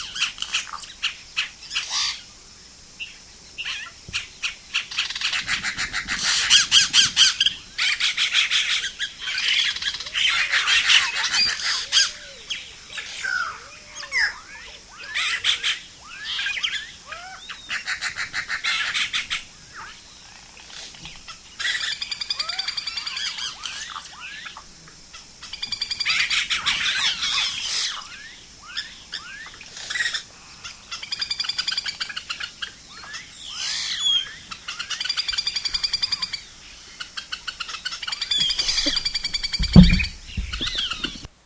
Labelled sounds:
Yellow-rumped Cacique (Cacicus cela)
- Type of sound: song